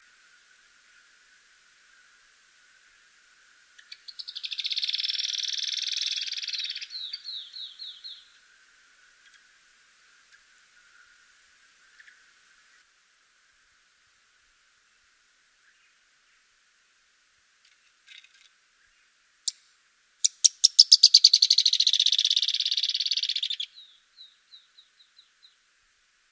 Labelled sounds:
Pale-tailed Canastero (Asthenes huancavelicae)
- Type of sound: song
- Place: Huaylas, Ancash, Peru
- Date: 2008-07-26 07:00
- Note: ID certainty 100%. (Archiv. tape 532 side A track 108 seq. A)